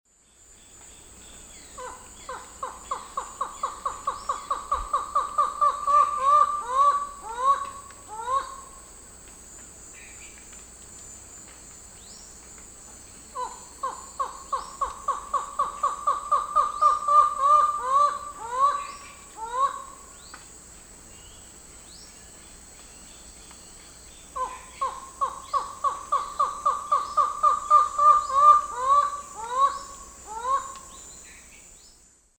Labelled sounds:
Slaty-backed Forest Falcon (Micrastur mirandollei)
- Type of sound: call, alternate calls
- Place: Orellana: Payamino, Ecuador
- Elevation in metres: 350